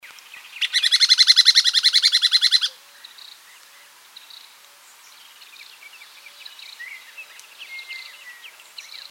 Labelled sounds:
Checkered Woodpecker (Veniliornis mixtus)
- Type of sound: song
- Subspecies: cancellatus
- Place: Chapada dos Guimarães, north of Cuiabá, MT, Brazil
- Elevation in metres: 720
- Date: 2006-02-12 07:20